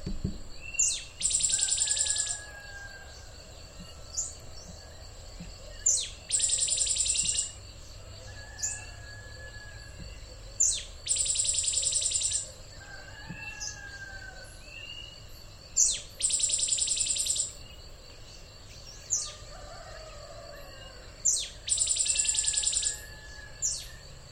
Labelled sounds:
Black-chested Sparrow (Peucaea humeralis)
- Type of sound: song